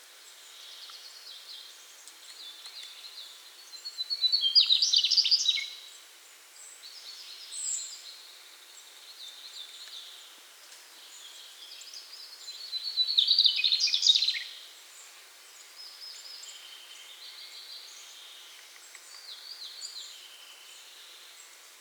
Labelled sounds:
Mugimaki Flycatcher (Ficedula mugimaki)
- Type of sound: song